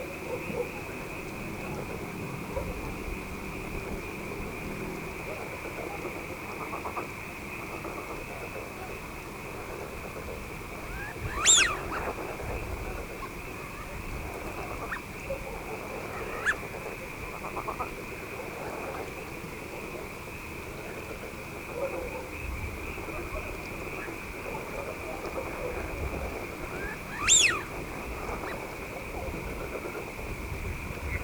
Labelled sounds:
Eurasian Wigeon (Mareca penelope)
- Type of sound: call